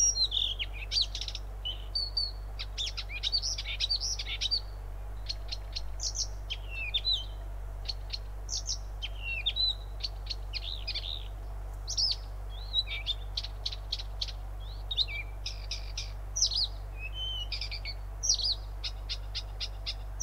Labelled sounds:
Blyth's Reed Warbler (Acrocephalus dumetorum)